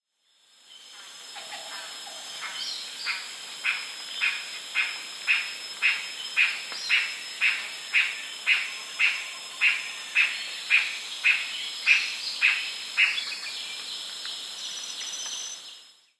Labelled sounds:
Black-and-red Broadbill (Cymbirhynchus macrorhynchos)
- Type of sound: call
- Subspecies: macrorhynchos
- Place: Lambir Hills National Park, Sarawak, Malaysia
- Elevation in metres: 170
- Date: 2015-07-15 07:00